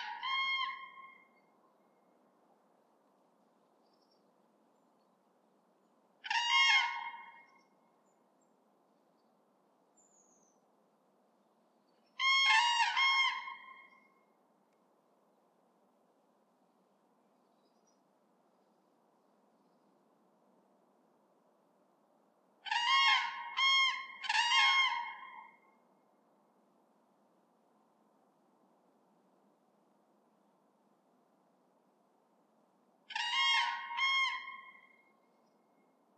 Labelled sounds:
Common Crane (Grus grus)
- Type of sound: call